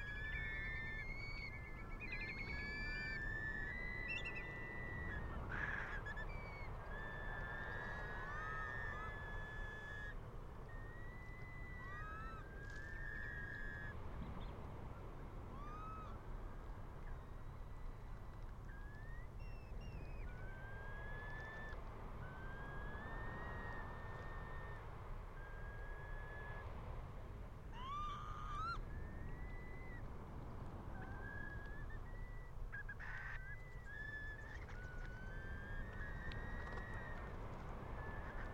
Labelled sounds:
Eurasian Whimbrel (Numenius phaeopus)
- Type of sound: call